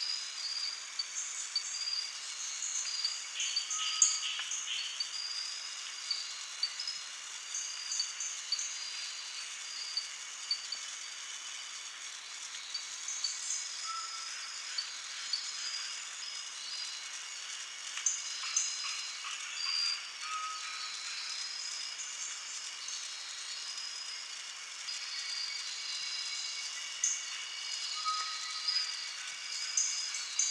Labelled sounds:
Solitary Tinamou (Tinamus solitarius)
- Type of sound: song